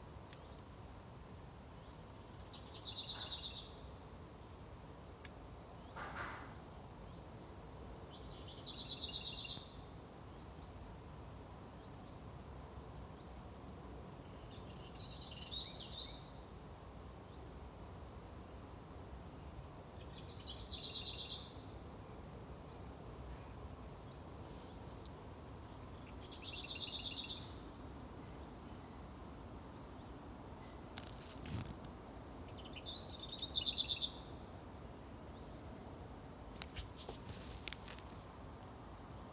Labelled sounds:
Lesser Whitethroat (Curruca curruca)